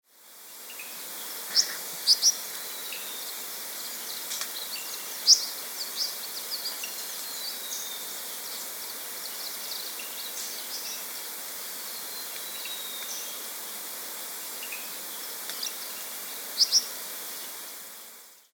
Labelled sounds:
Pale-footed Swallow (Orochelidon flavipes)
- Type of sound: flight call
- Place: Esmeraldas: Cayapachupa, Cordillera de Toisán, Cotacachi-Cayapas Ecological Reserve, Ecuador
- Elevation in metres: 3200